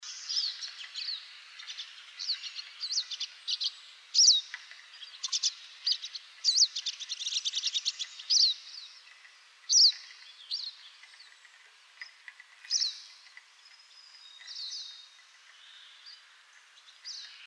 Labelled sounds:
Pine Siskin (Spinus pinus)
- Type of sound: call
- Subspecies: pinus
- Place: Fish Creek, near Hyder, Alaska, United States
- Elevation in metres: 40
- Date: 2014-06-23 11:58
- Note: doing a circular flight display, then joined by two others and heading off; at the height of the tops of the conifers